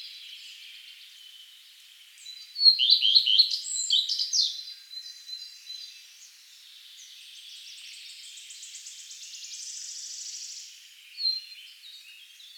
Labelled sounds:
Common Redstart (Phoenicurus phoenicurus)
- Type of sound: song